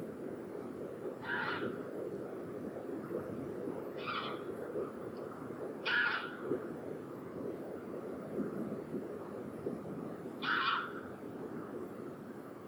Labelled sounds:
Greylag Goose (Anser anser)
- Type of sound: flight call
- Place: Augsburg, Siebentischwald, east of past Behringer Hof, Germany
- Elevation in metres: 500
- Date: 2017-08-14 20:30
- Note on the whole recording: "call-[in flight?]" -- in mixed forest -- sound was trapped (!) ..habi:'TANE.a-TÜ-REWE' ---- this is a 4 days lasting try to record birds in moult -...i fastened my recorder on a little tree, in a seldom of humans entered place in mixed forest -- ...sorry for the 'not so nice' acustis-noise-polution: this is a waterfall of river Lech -- ( ...and cars and train of some km's away routs)